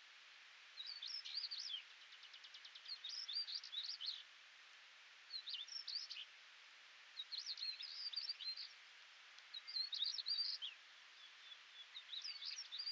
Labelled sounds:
European Stonechat (Saxicola rubicola)
- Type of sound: song